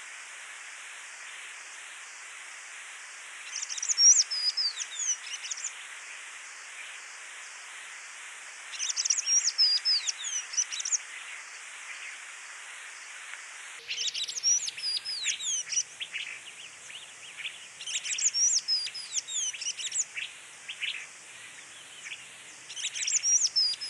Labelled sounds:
Golden-chevroned Tanager (Thraupis ornata)
- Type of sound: dawn song